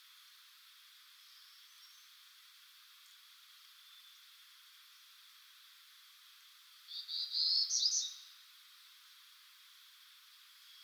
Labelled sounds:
Townsend's Warbler (Setophaga townsendi)
- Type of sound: song